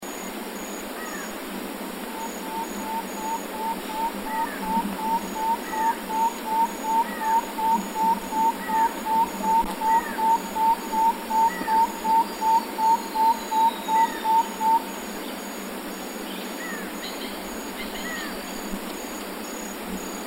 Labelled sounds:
Spotted Bamboowren (Psilorhamphus guttatus)
- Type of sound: song
- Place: Monte Alegre, Telêmaco Borba, Paraná, Brazil
- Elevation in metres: 850
- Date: 2011-10-14 06:00
- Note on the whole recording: FNJV 29942 - Casa da Floresta